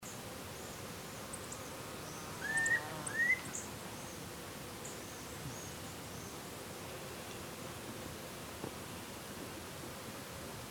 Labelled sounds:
Santa Marta Antpitta (Grallaria bangsi)
- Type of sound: song
- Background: Atlapetes melanocephalus? (call)
- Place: Magdalena: San Lorenzo ridge, Sierra Nevada de Santa Marta, Colombia
- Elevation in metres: 2220
- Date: 2007-02-07 09:20
- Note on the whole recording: Humid forest. Krabbe (2008) cut 1. Tape reference: B 133-146